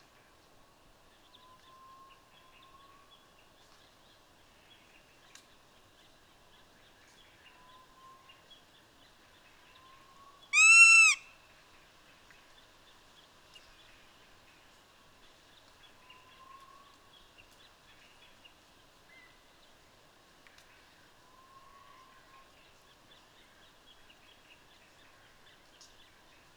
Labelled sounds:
Lesser Yellownape (Picus chlorolophus)
- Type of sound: call
- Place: Cloud's End, Uttarakhand, India
- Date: 2019-04-18 5:54